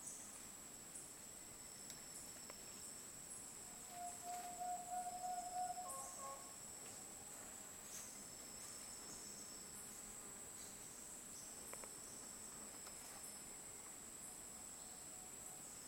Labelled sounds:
Thrush-like Antpitta (Myrmothera campanisona)
- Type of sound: song